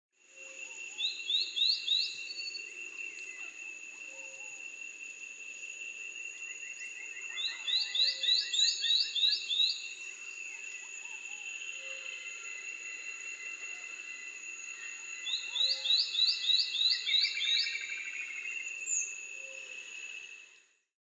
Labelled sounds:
Rose-breasted Chat (Granatellus pelzelni)
- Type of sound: song
- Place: Mozeskreek area, W Suriname, Suriname
- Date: 2014-03-13 07:30